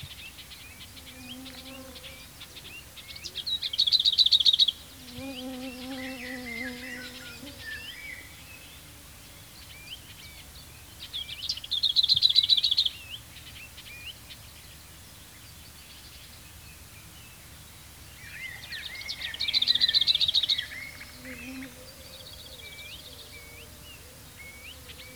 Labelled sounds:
Lesser Whitethroat (Curruca curruca)
- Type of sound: song